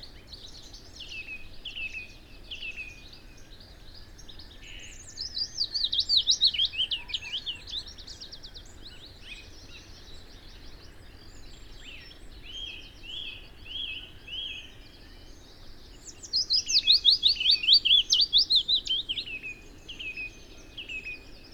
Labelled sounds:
Willow Warbler (Phylloscopus trochilus)
- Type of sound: song